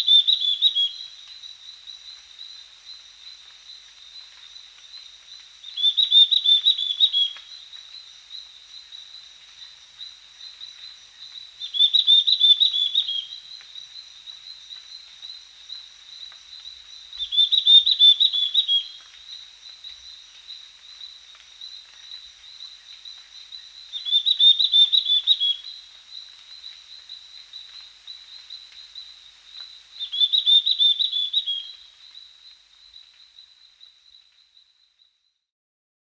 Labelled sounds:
Ferruginous-backed Antbird (Myrmoderus ferrugineus)
- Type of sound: song